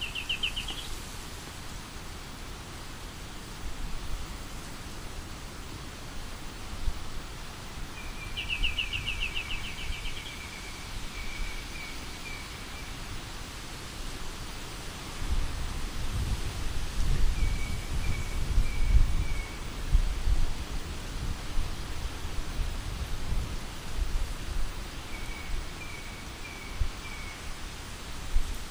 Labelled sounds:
Cajamarca Antpitta (Grallaria cajamarcae)
- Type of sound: song
- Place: Bosque Paja Blanca, Chotas, Cajamarca, Peru
- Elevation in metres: 3000
- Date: 2008-08-05 14:00
- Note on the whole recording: two songtypes. Score for loudest. Gives an indication of the variability of Rufous Antpitta songs at this location